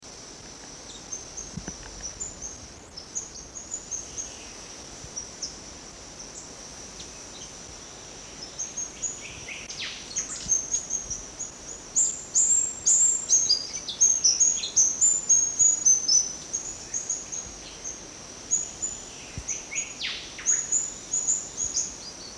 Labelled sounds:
Rufous Fantail (Rhipidura rufifrons)
- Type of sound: song
- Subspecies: melanolaema
- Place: Lavaka, Vanikoro, Solomon Islands
- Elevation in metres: 100